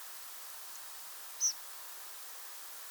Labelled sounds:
Tree Pipit (Anthus trivialis)
- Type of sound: nocturnal flight call
- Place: Hov, Uppsala, Uppsala län, Sweden
- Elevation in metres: 30
- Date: 2021-05-25 02:04